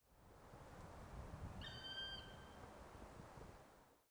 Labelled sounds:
Black Woodpecker (Dryocopus martius)
- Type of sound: call
- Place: Warszawa, Warszawa, mazowieckie, Poland
- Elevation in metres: 80
- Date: 2020-03-17 12:00
- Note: Pine forest